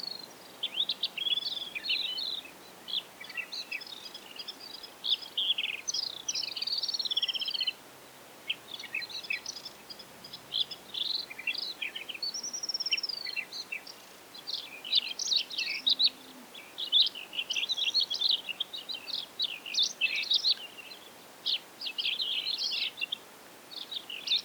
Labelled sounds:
Melodious Lark (Mirafra cheniana)